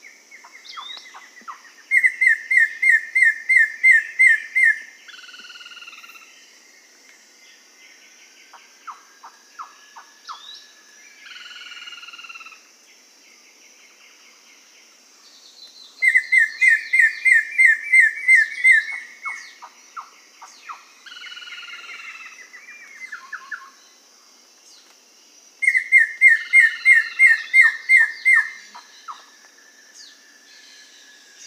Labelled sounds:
Goeldi's Antbird (Percnostola goeldii)
- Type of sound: song